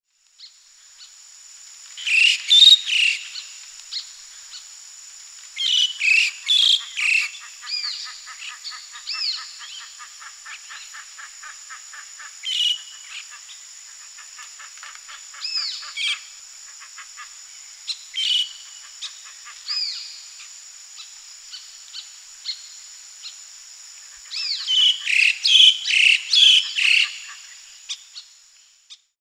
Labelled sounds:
Moluccan Starling (Aplonis mysolensis)
- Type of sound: call
- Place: Labi Labi, Halmahera, Indonesia
- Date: 2006-10-07